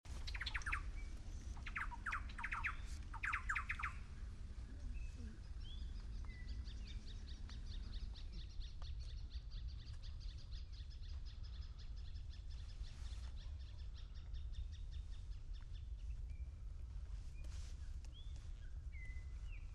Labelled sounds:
Thrush-like Wren (Campylorhynchus turdinus)
- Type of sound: song
- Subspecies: unicolor
- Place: Lomas de Arena, Santa Cruz, Bolivia
- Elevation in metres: 420
- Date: 2016-09-05 08:00
- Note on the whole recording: Pair calling from tops of roadside trees